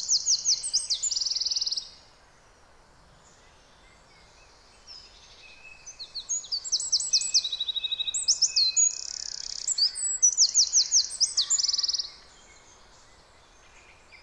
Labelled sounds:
Eurasian Wren (Troglodytes troglodytes)
- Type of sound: song